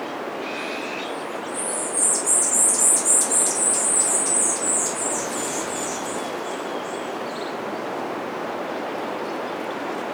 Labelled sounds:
White-eared Ground Sparrow (Melozone leucotis)
- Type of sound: call
- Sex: male
- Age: adult
- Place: Reserva Curi-Cancha, Monteverde, Puntarenas, Costa Rica
- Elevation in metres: 1500
- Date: 2024-02-13 07:00